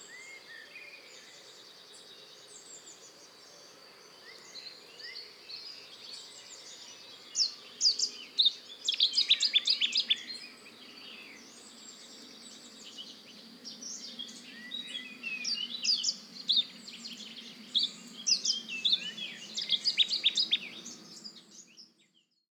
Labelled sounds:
Cetti's Warbler (Cettia cetti)
- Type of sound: song